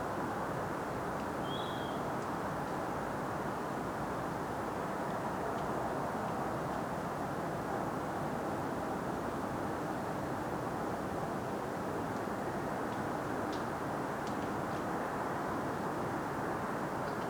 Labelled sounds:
Water Rail (Rallus aquaticus)
- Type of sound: Nocturnal flight call, flight call
- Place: Savigny-sur-Orge, Essonne, Île-de-France, France
- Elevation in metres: 50
- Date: 2019-05-21 03:05
- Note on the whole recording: 6 calls by a bird during night migration